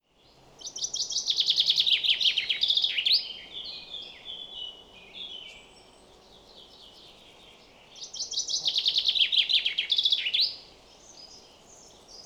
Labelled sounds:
Common Chaffinch (Fringilla coelebs)
- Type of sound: song
- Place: Puilaurens, Aude, Occitanie, France
- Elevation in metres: 950
- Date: 2020-07-05 10:41